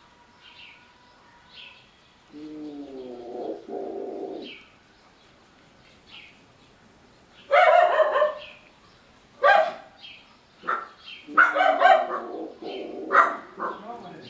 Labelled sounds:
Common Wood Pigeon (Columba palumbus)
- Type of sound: subsong